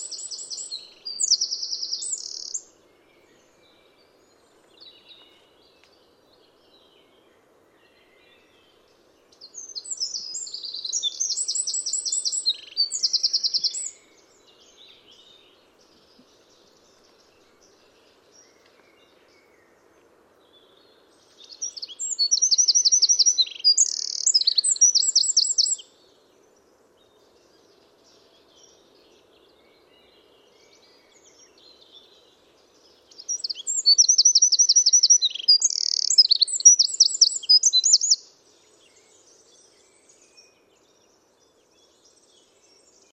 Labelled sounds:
Eurasian Wren (Troglodytes troglodytes)
- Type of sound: song